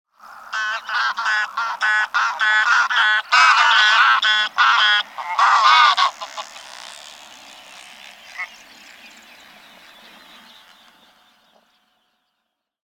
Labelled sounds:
Greylag Goose (Anser anser)
- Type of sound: call
- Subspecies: anser
- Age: adult
- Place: Gmina Somianka (near Somianka-Parcele), Powiat wyszkowski, Mazowieckie, Poland
- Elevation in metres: 100
- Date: 2021-01-23 16:00